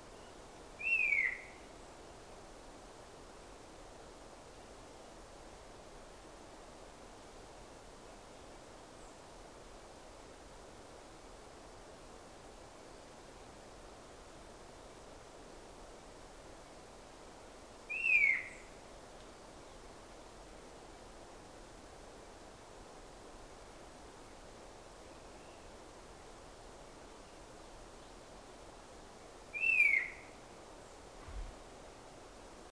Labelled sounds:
Ocellated Tapaculo (Acropternis orthonyx)
- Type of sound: call